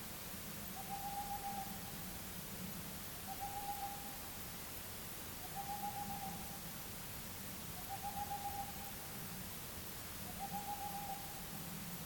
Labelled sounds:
Boreal Owl (Aegolius funereus)
- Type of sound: song